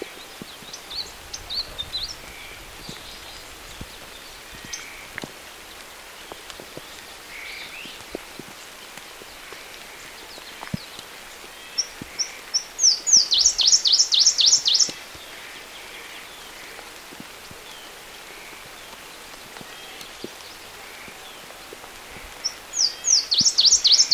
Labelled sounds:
Claudia's Leaf Warbler (Phylloscopus claudiae)
- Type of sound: song